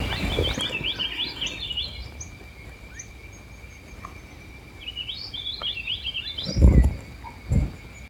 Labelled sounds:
Brown-capped Vireo (Vireo leucophrys)
- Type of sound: song
- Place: Laguna Pedro Palo, Cundinamarca, Colombia
- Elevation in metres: 2000
- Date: 2019-08-09 13:00